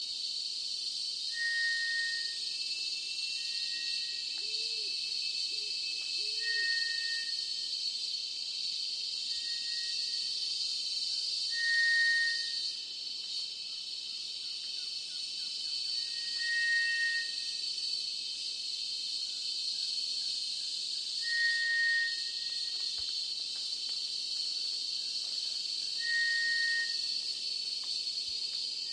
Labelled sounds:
Cinereous Tinamou (Crypturellus cinereus)
- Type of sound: song
- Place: Forêt des Malgaches, Saint Laurent Du Maroni, French Guiana
- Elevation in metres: 40
- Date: 2017-09-01 08:00
- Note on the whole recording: Two birds duetting